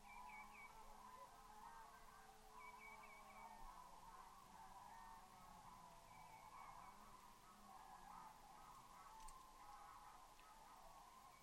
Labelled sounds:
Common Greenshank (Tringa nebularia)
- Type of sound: call